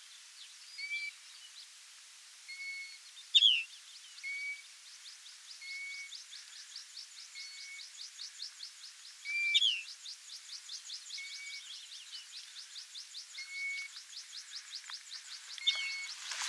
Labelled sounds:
Lapland Longspur (Calcarius lapponicus)